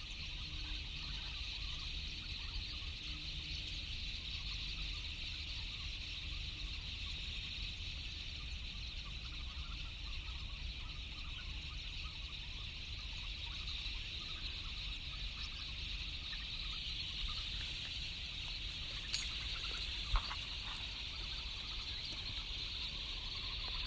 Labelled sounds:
Least Sandpiper (Calidris minutilla)